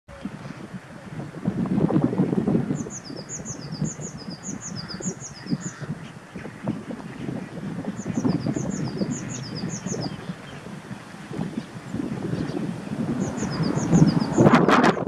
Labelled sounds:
Great Tit (Parus major)
- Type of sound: song
- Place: Gmina Kruszwica (near Kruszwica), inowrocławski, kujawsko-pomorskie, Poland
- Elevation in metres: 3
- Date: 2017-02-19 14:00
- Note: Whose voice?